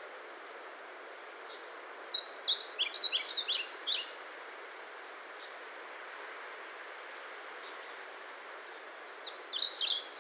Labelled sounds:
European Pied Flycatcher (Ficedula hypoleuca)
- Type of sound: song